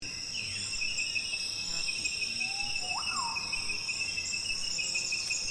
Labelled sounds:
Grey Parrot (Psittacus erithacus)
- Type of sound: song
- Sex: male
- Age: adult
- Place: Lobeke National Park, Petite savanna, Cameroon
- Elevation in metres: 420
- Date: 2019-03-14 06:00
- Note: male heard on forest interior from canopy